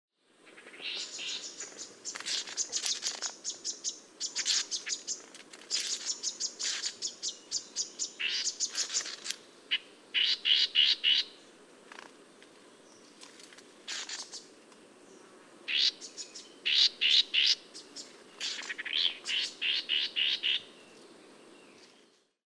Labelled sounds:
Cape Batis (Batis capensis)
- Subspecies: sola